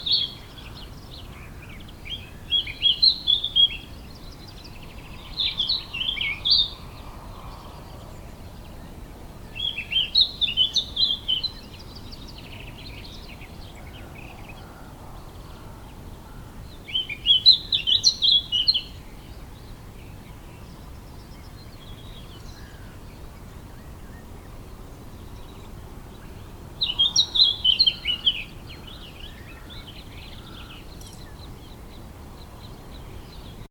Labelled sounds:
Eurasian Blackcap (Sylvia atricapilla)
- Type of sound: song